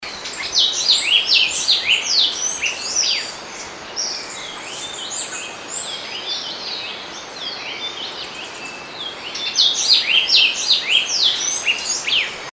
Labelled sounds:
Grey-headed Tanager (Eucometis penicillata)
- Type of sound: song
- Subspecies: stictothorax
- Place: El Pelicano Lodge, Perez Zeledon, Costa Rica
- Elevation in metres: 1200
- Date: 2012-07-07